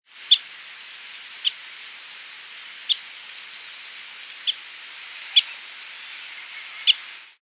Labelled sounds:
White-lined Tanager (Tachyphonus rufus)
- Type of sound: call
- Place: Reserva Costanera Sur, Buenos Aires, Argentina